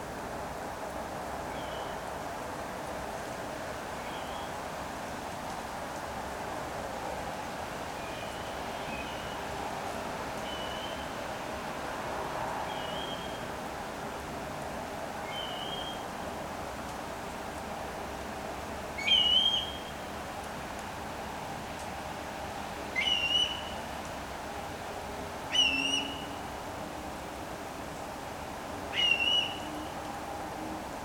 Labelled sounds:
Grey Plover (Pluvialis squatarola)
- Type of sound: nocturnal flight call
- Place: Dunkerque, Nord, Hauts-de-France, France
- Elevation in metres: 10
- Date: 2021-09-14 01:01